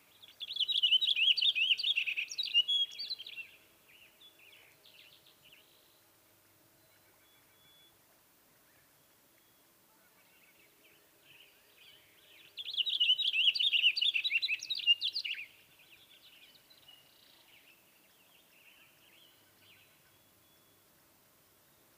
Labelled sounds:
Cassin's Finch (Haemorhous cassinii)
- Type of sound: song